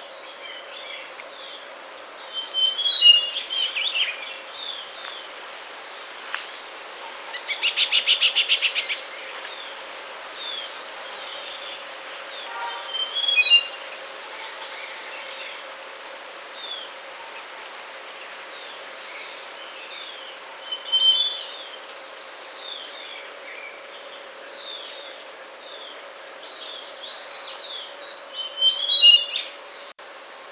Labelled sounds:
White-tailed Robin (Myiomela leucura)
- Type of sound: song